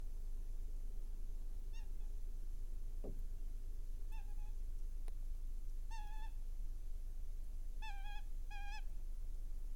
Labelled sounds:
Eurasian Coot (Fulica atra)
- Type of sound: call, flight call, nocturnal flight call
- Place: Flamborough, East Riding of Yorkshire, England, United Kingdom
- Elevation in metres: 50
- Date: 2023-04-06 22:54